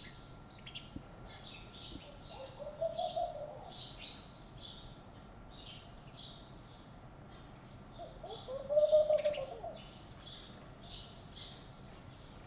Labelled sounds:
Laughing Dove (Spilopelia senegalensis)
- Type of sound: call